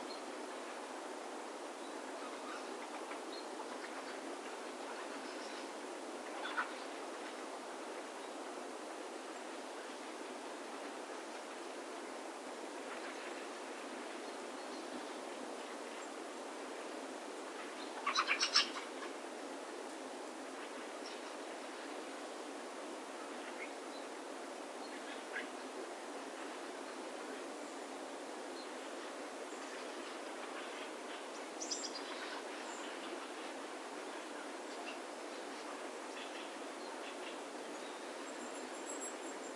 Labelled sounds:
Fieldfare (Turdus pilaris)
- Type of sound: call